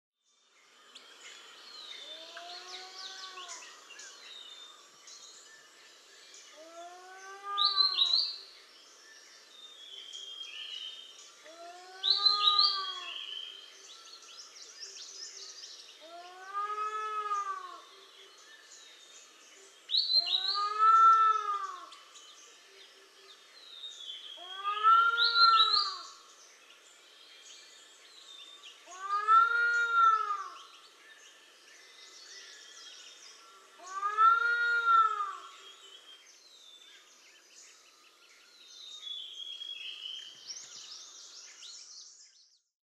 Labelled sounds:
Blyth's Tragopan (Tragopan blythii)
- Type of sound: song
- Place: Eagle Nest, Bompu camp area, Arrunachal Pradesh, India
- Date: 2018-04-01 06:00